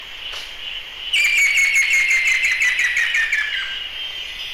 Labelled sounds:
Buff-throated Woodcreeper (Xiphorhynchus guttatus)
- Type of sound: call
- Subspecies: polystictus
- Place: Lower Rio Caura area, Bolivar 50 -, Venezuela
- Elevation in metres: 100
- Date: 1997-03-25 09:30